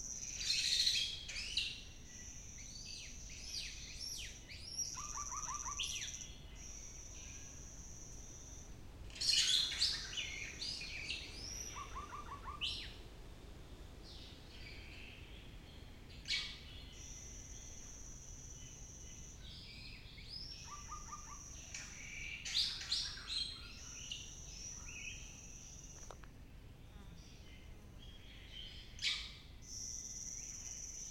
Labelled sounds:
Tooth-billed Bowerbird (Scenopoeetes dentirostris)
- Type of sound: song